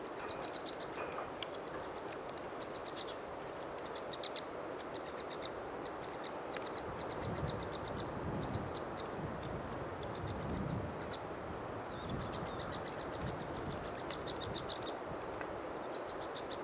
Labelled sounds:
Lesser Spotted Woodpecker (Dryobates minor)
- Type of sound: alarm call
- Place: Cabanas de Tavira (near Tavira), Tavira, Faro, Portugal
- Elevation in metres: 0
- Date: 2020-01-16 17:06